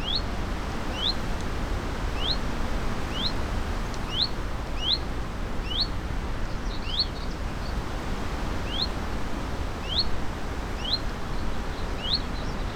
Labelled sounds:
Common Chiffchaff (Phylloscopus collybita)